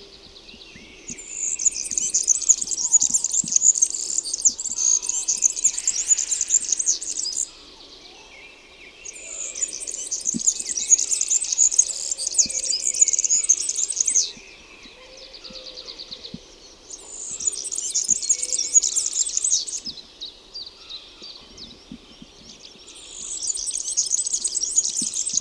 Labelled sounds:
European Serin (Serinus serinus)
- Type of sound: song